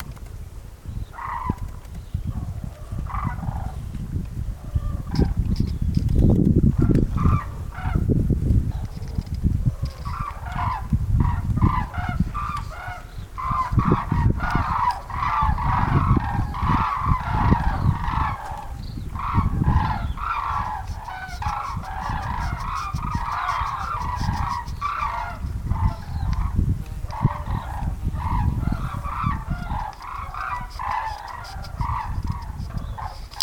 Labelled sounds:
Sandhill Crane (Antigone canadensis)
- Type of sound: flight call
- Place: Well Gulch Nature Trail, Lory State Park, Larimer County, Colorado, United States
- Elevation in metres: 1800
- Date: 2015-10-17 12:30
- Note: Group of about 30 birds of different sizes and shades of gray flying south. They paused while circling fairly low overhead. Three different call types can be heard - two very loud, and a soft high-pitched call. These birds were among many migrating flocks this day, all following a path from Siberia/Alaska southward. Recording amplified 4x